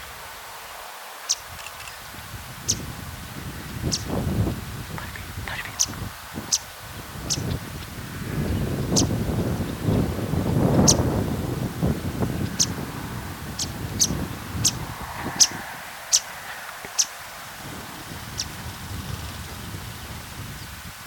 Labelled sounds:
Paddyfield Pipit (Anthus rufulus)
- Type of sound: call
- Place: Ras Al-Khaimah, Ras al Khaimah, United Arab Emirates
- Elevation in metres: 10
- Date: 2017-11-10 14:00